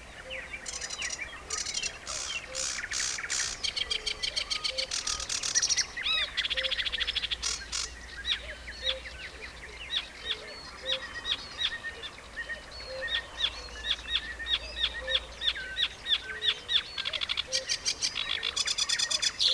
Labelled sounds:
Sedge Warbler (Acrocephalus schoenobaenus)
- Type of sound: song